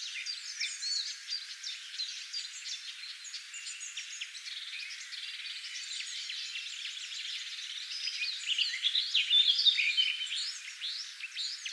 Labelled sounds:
Marsh Warbler (Acrocephalus palustris)
- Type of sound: song